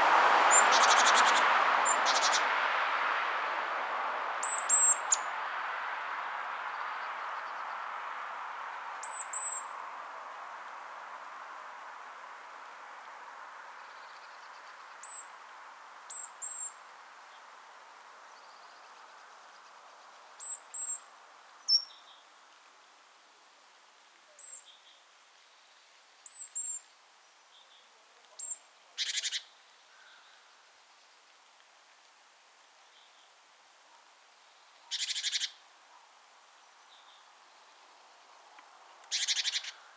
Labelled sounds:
Great Tit (Parus major)
- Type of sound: alarm call